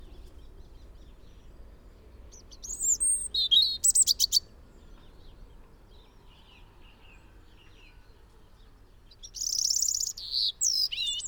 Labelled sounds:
European Robin (Erithacus rubecula)
- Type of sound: song
- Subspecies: melophilus
- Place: Ryedale District, (near Helperthorpe), North Yorkshire, England, United Kingdom
- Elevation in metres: 80
- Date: 2021-03-02 06:52